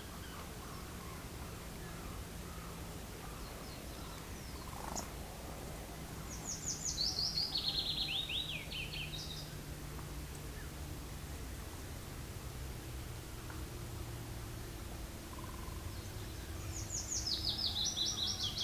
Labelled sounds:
Willow Warbler (Phylloscopus trochilus)
- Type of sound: song